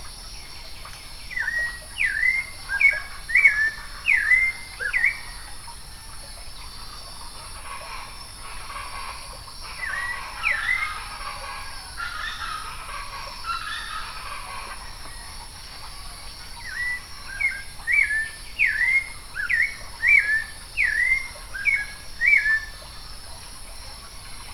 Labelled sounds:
Spectacled Thrush (Turdus nudigenis)
- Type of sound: song